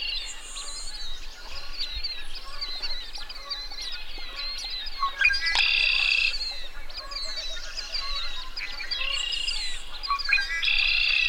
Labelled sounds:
Red-winged Blackbird (Agelaius phoeniceus)